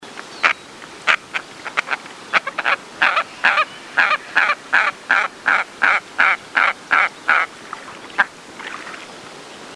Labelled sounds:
Andean Coot (Fulica ardesiaca)
- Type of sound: call
- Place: Imbabura: Lago San Pablo, Ecuador
- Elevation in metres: 2687
- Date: 2015-10-11 10:50